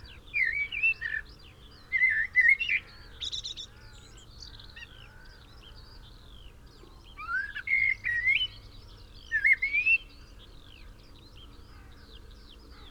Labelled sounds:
Common Blackbird (Turdus merula)
- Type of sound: song